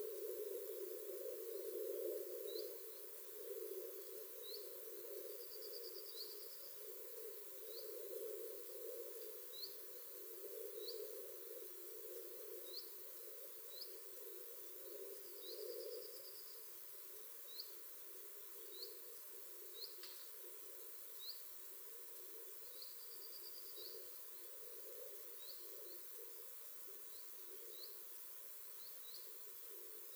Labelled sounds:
Common Chiffchaff (Phylloscopus collybita)